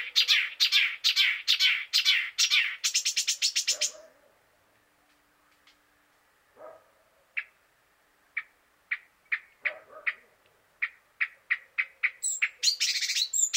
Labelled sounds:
Marsh Warbler (Acrocephalus palustris)
- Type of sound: song